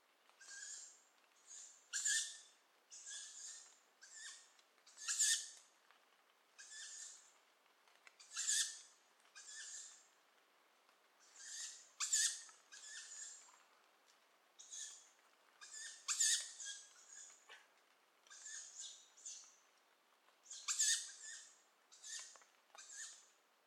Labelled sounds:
Tawny Owl (Strix aluco)
- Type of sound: begging call